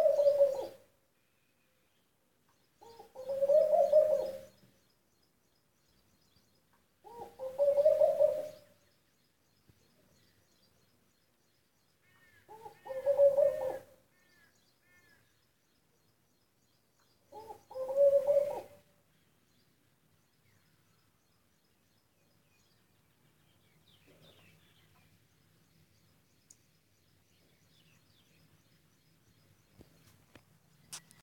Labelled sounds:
Laughing Dove (Spilopelia senegalensis)
- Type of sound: song